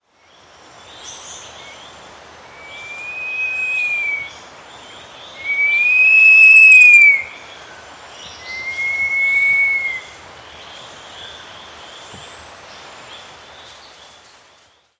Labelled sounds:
Crested Partridge (Rollulus rouloul)
- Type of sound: song
- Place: Panti Bird Sanctuary, Johor, Malaysia
- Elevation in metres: 30
- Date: 2019-06-29 14:30